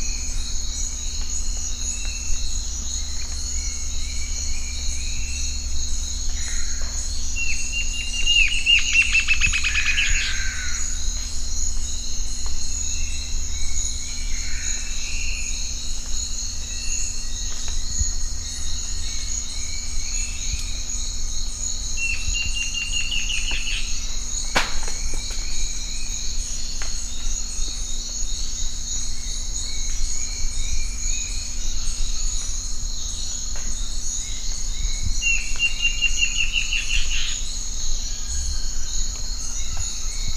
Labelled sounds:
Rondonia Warbling Antbird (Hypocnemis ochrogyna)
- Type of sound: song